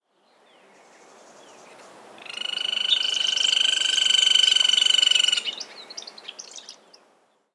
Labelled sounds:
Golden-olive Woodpecker (Colaptes rubiginosus)
- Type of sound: song
- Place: Hornito, Gualaca, Provincia de Chiriquí, Panama
- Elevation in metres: 1200
- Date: 2020-03-19 13:30